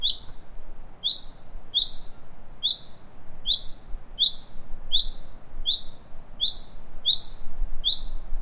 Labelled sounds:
Common Chaffinch (Fringilla coelebs)
- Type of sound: call
- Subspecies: coelebs
- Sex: male
- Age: adult
- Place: Herdla, Askøy, Vestland, Norway
- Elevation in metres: 20
- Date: 2022-04-17 12:20